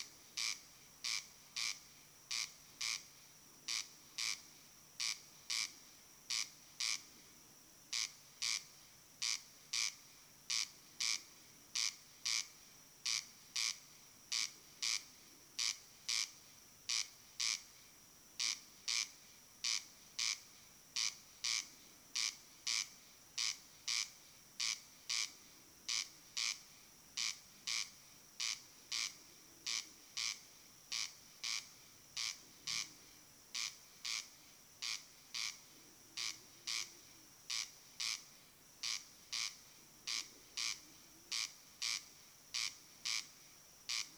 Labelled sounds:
Corn Crake (Crex crex)
- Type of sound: call